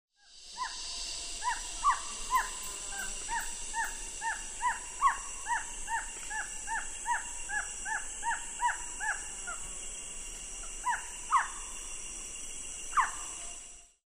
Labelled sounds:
Red-billed Dwarf Hornbill (Lophoceros camurus)
- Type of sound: call
- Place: Ankasa NR, Ghana
- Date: 2022-03-25 10:00